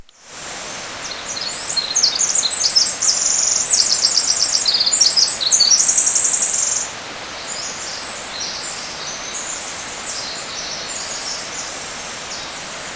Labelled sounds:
Pacific Wren (Troglodytes pacificus)
- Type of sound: song
- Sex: male
- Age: adult
- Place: Brummit Creek Road, Sitkum, Coos County, Oregon, United States
- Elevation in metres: 220
- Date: 2020-05-09 09:38
- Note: Recorded as video with a Nikon D3400 DSLR camera and converted to mp3 and amplified using Audacity. A second Pacific Wren sings in the distance as the first one finishes its song